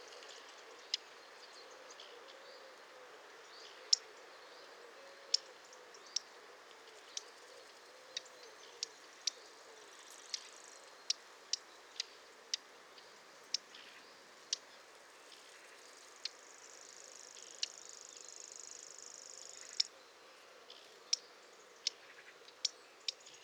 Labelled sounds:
Common Grasshopper Warbler (Locustella naevia)